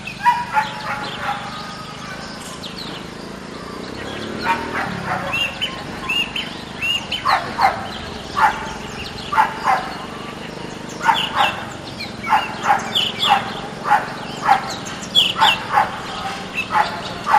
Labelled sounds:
Song Thrush (Turdus philomelos)
- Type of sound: song